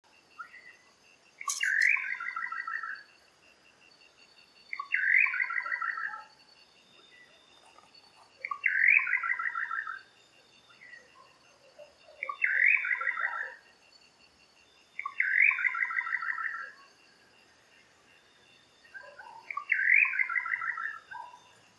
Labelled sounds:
Little Nightjar (Setopagis parvula)
- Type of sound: song
- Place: Reserva do Setor Sítio de Recreio Caraíbas-Goiânia, Goiás, Brazil
- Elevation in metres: 750
- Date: 2017-08-31 20:29